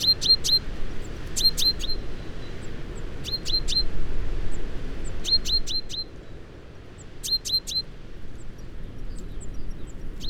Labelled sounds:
Great Tit (Parus major)
- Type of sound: call
- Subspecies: newtoni
- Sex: male
- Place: Ryedale District (near Helperthorpe), North Yorkshire, England, United Kingdom
- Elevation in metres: 80
- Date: 2018-03-15 05:47